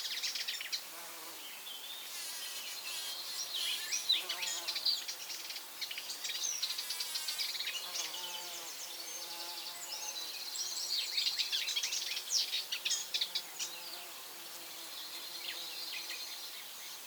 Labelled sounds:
Eastern Subalpine Warbler (Curruca cantillans)
- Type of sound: subsong